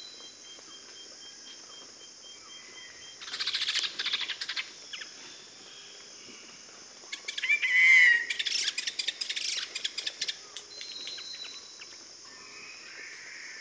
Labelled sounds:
Standardwing (Semioptera wallacii)
- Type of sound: song